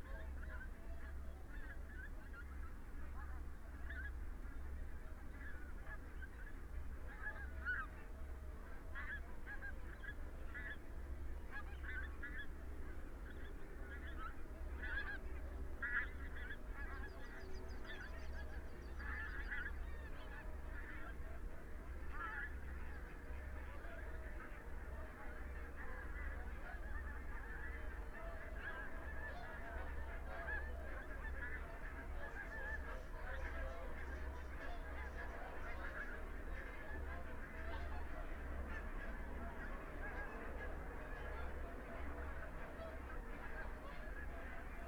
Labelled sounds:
Pink-footed Goose (Anser brachyrhynchus)